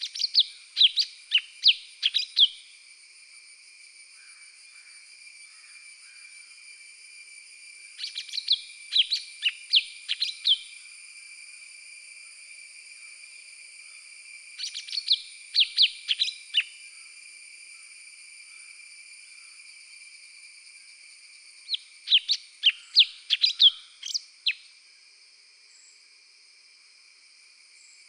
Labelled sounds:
Golden-fronted Leafbird (Chloropsis aurifrons)
- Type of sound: song